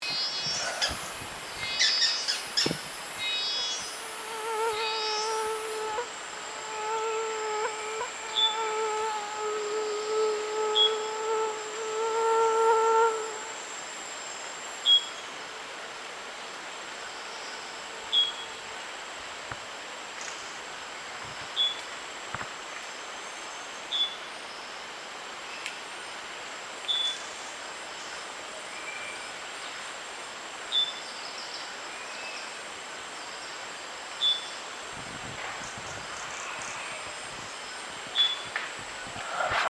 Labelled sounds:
Fiery-capped Manakin (Machaeropterus pyrocephalus)
- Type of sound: call, song
- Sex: male
- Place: Cristalino Jungle Lodge, Alta Floresta, Mato Grosso, Brazil
- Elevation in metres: 260
- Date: 2018-10-14 08:30
- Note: About 25ft away in terra firme. Calls at the beginning of the recording seem to be related to a display